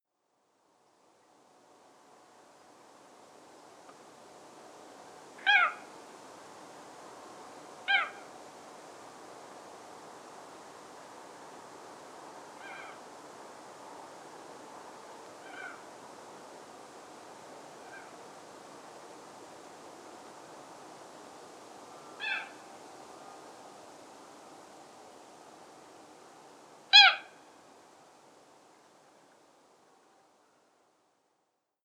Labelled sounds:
Eurasian Coot (Fulica atra)
- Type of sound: aberrant, flight call, nocturnal flight call
- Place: Arnhem, Arnhem, Gelderland, Netherlands
- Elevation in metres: 10
- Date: 2019-03-22 02:23